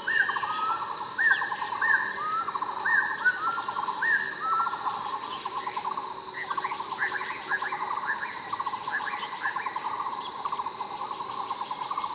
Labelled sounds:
Taiwan Partridge (Arborophila crudigularis)
- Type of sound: song